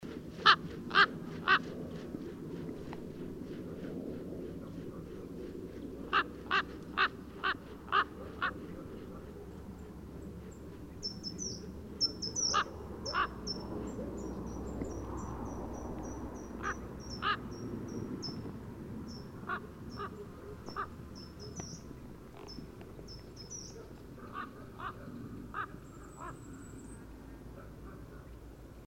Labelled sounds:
Northern Raven (Corvus corax)
- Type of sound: flight call
- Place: Cornudella de Montsant, Priorat, Catalunya, Spain
- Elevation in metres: 850
- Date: 2019-08-21 09:00